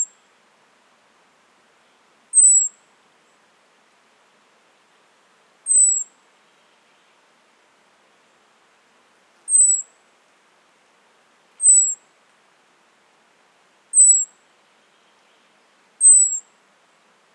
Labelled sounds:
European Robin (Erithacus rubecula)
- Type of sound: alarm call